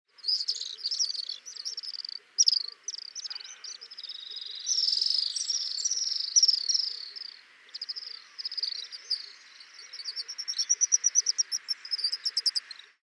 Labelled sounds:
Little Swift (Apus affinis)
- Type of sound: call
- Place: Calvinia, Northern Cape, South Africa
- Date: 2017-09-21 17:30
- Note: Calls of a small colony